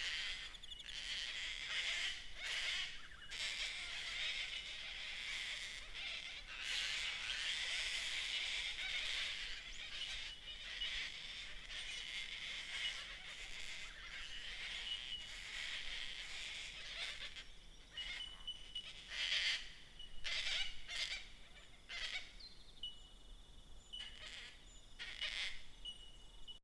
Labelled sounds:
Gang-gang Cockatoo (Callocephalon fimbriatum)